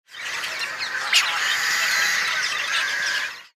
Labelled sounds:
Tricolored Blackbird (Agelaius tricolor)
- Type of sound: call
- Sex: male
- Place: Jacumba Hot Springs, pond and marsh, San Diego County, California, United States
- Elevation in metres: 850
- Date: 2015-04-27 08:41
- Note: in colony